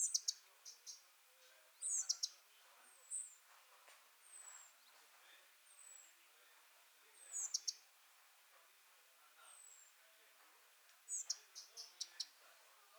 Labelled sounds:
Spotted Flycatcher (Muscicapa striata)
- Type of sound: alarm call
- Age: adult
- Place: Gatteville-le-Phare, Manche, Normandie, France
- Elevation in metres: 10
- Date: 2020-07-10 21:00